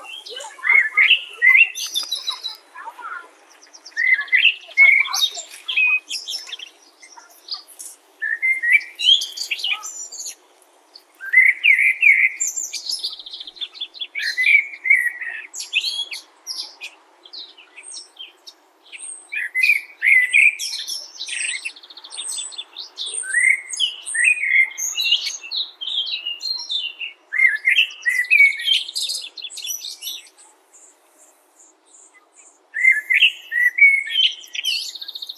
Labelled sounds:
Common Blackbird (Turdus merula)
- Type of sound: song